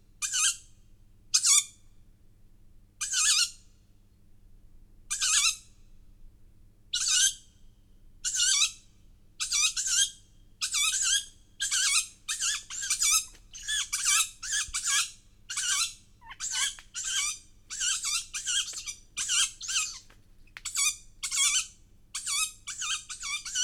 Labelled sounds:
Tawny Owl (Strix aluco)
- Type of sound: call